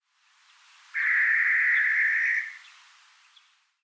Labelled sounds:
Western Barn Owl (Tyto alba)
- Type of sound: call
- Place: City of Matlosana, Southern DC, North West, South Africa
- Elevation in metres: 1400
- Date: 2020-03-16 06:00
- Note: Calling from the dark